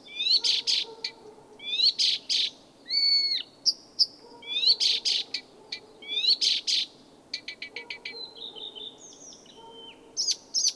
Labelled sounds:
Blyth's Reed Warbler (Acrocephalus dumetorum)